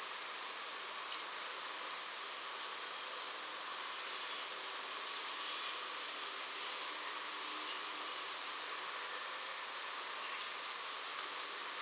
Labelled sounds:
Dunnock (Prunella modularis)
- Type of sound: nocturnal flight call
- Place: Premià de Mar, Spain
- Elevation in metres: 0
- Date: 2021-10-12 07:30